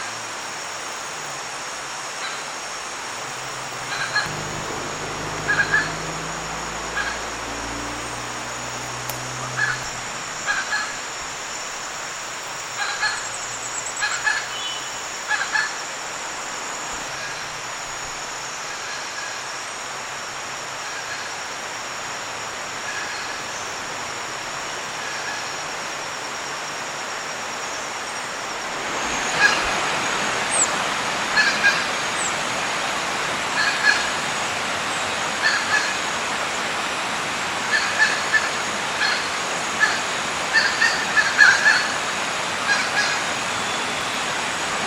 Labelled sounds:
Sulawesi Hornbill (Rhabdotorrhinus exarhatus)
- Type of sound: call